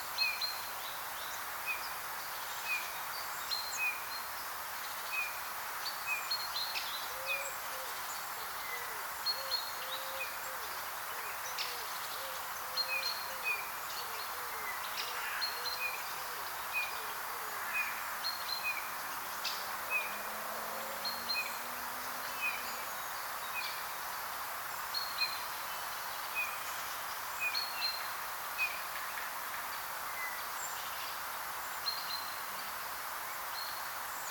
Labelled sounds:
Eurasian Bullfinch (Pyrrhula pyrrhula)
- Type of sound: call
- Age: adult
- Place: Zagreb, City of Zagreb, Croatia
- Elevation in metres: 120
- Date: 2024-02-10 10:30